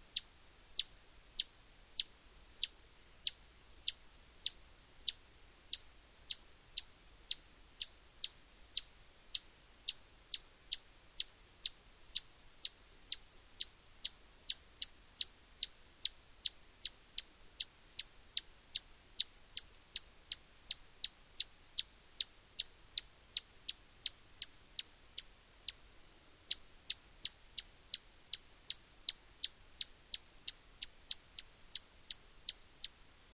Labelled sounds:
Scaly-breasted Cupwing (Pnoepyga albiventer)
- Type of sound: call